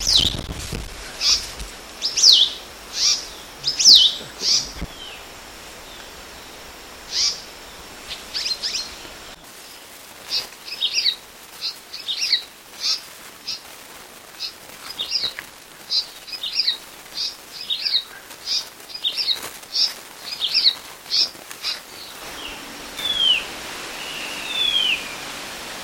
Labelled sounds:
Tanimbar Monarch (Carterornis castus)